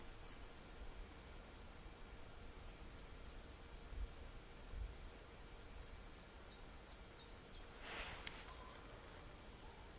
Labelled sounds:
Common Chiffchaff (Phylloscopus collybita)
- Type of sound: song
- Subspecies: collybita
- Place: Gmina Chrzanów (near Płaza), Powiat chrzanowski, Małopolskie, Poland
- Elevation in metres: 360
- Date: 2021-05-02 11:50